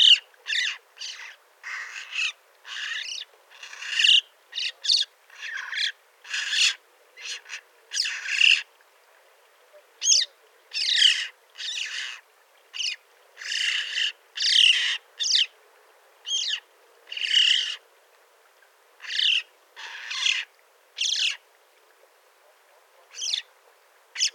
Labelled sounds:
Alpine Chough (Pyrrhocorax graculus)
- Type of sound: song